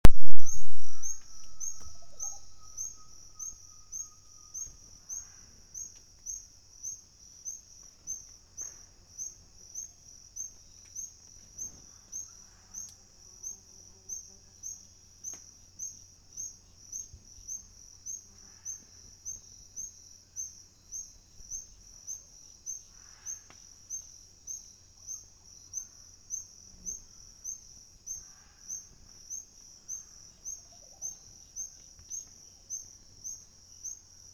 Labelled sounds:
Needle-billed Hermit (Phaethornis philippii)
- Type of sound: song
- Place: Peru
- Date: 2008-11-11
- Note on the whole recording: track T1829